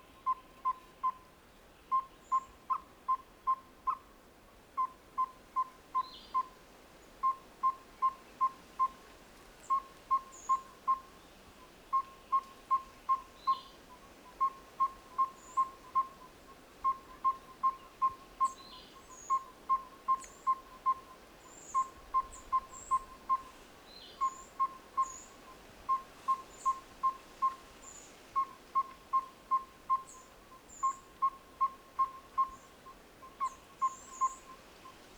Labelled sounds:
Yellow-rumped Tinkerbird (Pogoniulus bilineatus)
- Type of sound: song
- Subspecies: bilineatus
- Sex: male
- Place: Gwalagwala Trail, St Lucia, KwaZulu-Natal, South Africa
- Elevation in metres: 20
- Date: 2017-02-10 16:00
- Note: This is the same male that produced the demonstrative tapping to a female in recording XC356230. There is another male calling in the distance. Recording not edited in any way